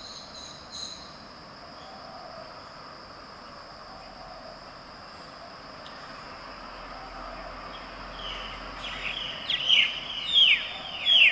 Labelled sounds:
Crested Myna (Acridotheres cristatellus)
- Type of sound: call, song
- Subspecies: cristatellus
- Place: Tianlin Community, Shanghai, China
- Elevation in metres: 10
- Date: 2022-08-26 06:52